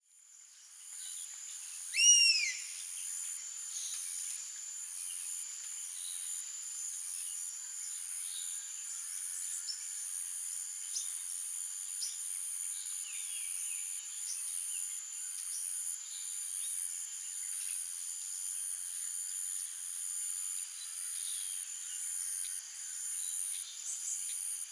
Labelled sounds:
Crested Honey Buzzard (Pernis ptilorhynchus)
- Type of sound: call
- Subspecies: torquatus
- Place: Rail Corridor, Bukit Timah, Singapore
- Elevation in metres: 20
- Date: 2022-05-26 09:30